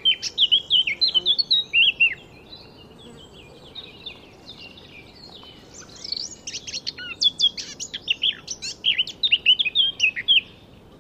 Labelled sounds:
Eurasian Blackcap (Sylvia atricapilla)
- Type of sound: song